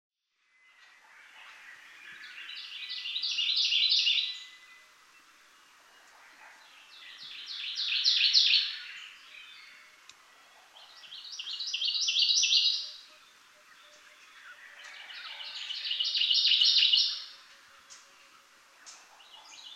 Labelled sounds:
Laura's Woodland Warbler (Phylloscopus laurae)
- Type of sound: song
- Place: Mutinondo Wilderness area, Northern Province, Zambia
- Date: 2016-09-14 07:00